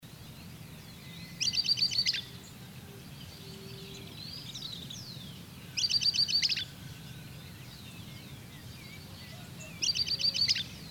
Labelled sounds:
Southern Beardless Tyrannulet (Camptostoma obsoletum)
- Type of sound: dawn song
- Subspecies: bolivianum
- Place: Salta: Vaqueros, 12 km N Salta, Argentina
- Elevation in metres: 1267
- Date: 2012-11-02 06:50
- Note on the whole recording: Different bird 50 m from XC112712 in same habitat